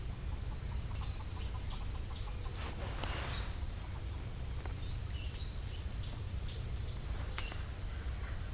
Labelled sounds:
Palm Tanager (Thraupis palmarum)
- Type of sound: song
- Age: adult
- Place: Araguaína, Tocantins Chácara do Pedro Araujo, Brazil
- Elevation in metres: 220
- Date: 2023-07-11 5:15
- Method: in the hand